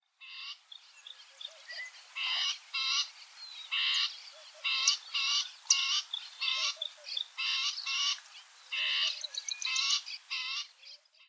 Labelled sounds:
Common Whitethroat (Curruca communis)
- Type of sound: song
- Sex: male
- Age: adult
- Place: City of Matlosana, Southern DC, North West, South Africa
- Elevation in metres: 1500
- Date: 2020-03-20 06:30
- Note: Warning/contact call from well wooded area